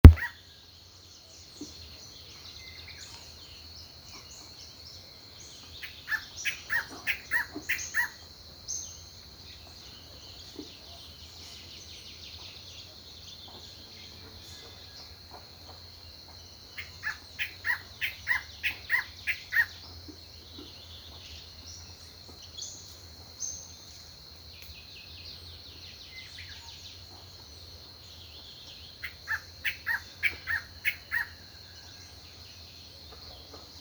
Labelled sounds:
Jet Antbird (Cercomacra nigricans)
- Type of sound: song
- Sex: male
- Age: adult
- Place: Finca El Placer, El Rosario, Caldas, Colombia
- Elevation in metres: 1300
- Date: 2021-06-30 06:30
- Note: Singing from a dense stand of giant bamboo (guadua) in response to a second male singing further down the valley